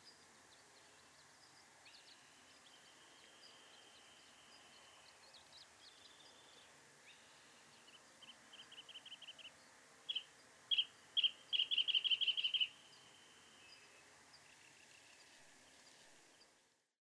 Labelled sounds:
Wrentit (Chamaea fasciata)
- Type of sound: song